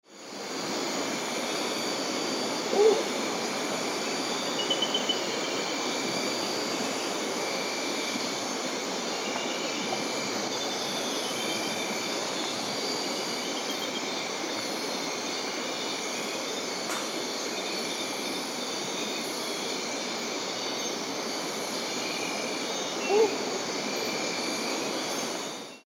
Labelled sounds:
Black-banded Owl (Strix huhula)
- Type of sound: call
- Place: Pantiacolla Lodge, Madre de Dios, Peru
- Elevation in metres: 420
- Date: 2019-09-26 18:59